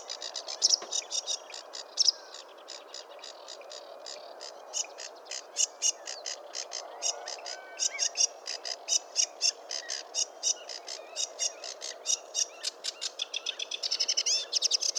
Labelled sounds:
Sedge Warbler (Acrocephalus schoenobaenus)
- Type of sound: song